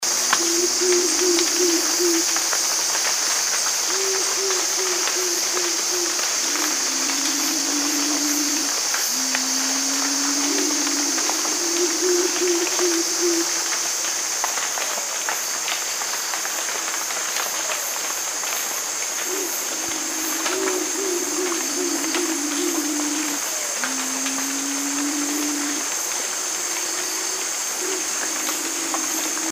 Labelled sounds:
Spectacled Imperial Pigeon (Ducula perspicillata)
- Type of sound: song
- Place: Central Weda, Central Halmahera Regency, North Maluku, Indonesia
- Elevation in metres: 170
- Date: 2016-10-07 17:30